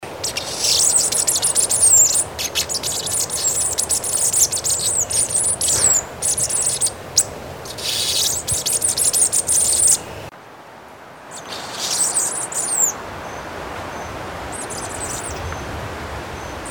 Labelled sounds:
Bananaquit (Coereba flaveola)
- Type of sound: song
- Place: Altos del Torreón, Altos de Cerro Azul, Panama
- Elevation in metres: 800
- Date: 2013-02-22 10:00
- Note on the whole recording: Single bird in azalea shrub in garden